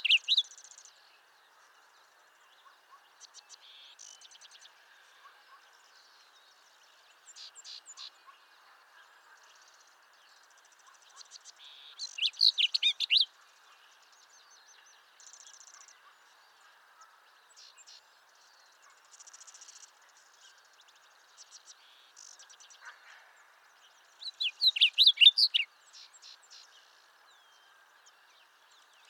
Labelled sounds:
Blue Grosbeak (Passerina caerulea)
- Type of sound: song